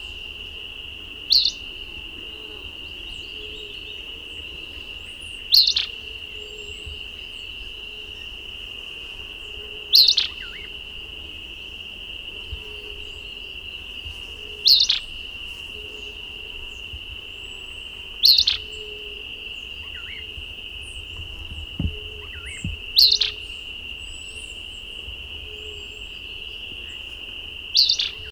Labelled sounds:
Mountain Elaenia (Elaenia frantzii)
- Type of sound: dawn song